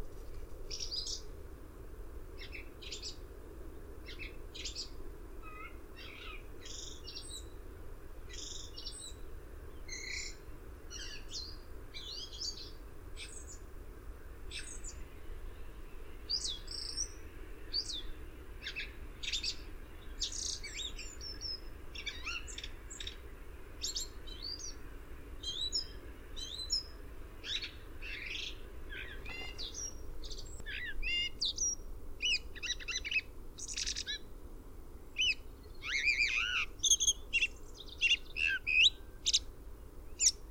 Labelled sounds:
Common Blackbird (Turdus merula)